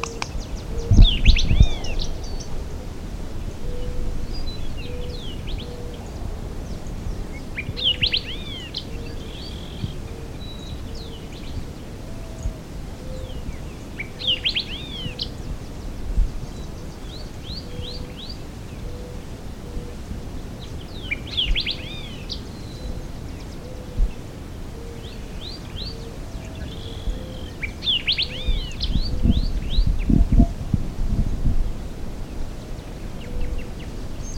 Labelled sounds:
White-eyed Vireo (Vireo griseus)
- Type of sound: song